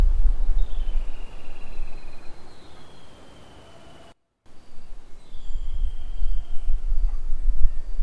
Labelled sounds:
Streak-headed Woodcreeper (Lepidocolaptes souleyetii)
- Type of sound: call
- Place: Monteverde, Provincia de Puntarenas, Costa Rica
- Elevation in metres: 1400
- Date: 2017-11-23 05:30
- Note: Recorded just after dawn. In a stand of trees adjacent to a road. Height around 10 + feet. Recording clipped between 2 and third call for visualization